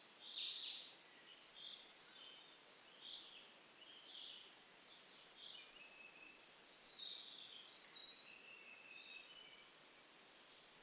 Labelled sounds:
Red-breasted Flycatcher (Ficedula parva)
- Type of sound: song